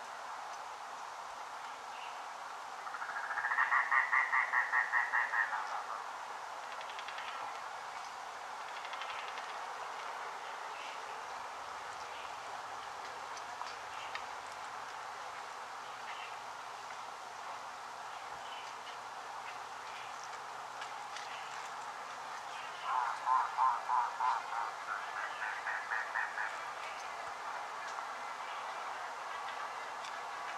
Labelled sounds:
Mangrove Cuckoo (Coccyzus minor)